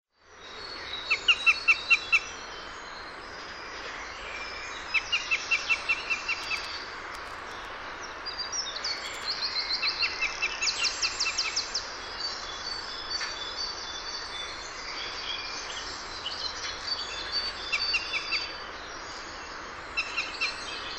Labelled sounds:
Northern Goshawk (Accipiter gentilis)
- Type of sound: call
- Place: Tuin Rijmenam, Antwerpen, Vlaanderen, Belgium
- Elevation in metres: 10
- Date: 2021-03-29 08:30